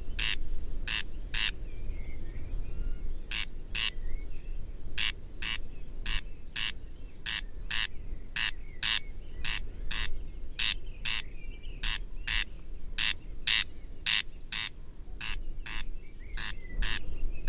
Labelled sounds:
Corn Crake (Crex crex)
- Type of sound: song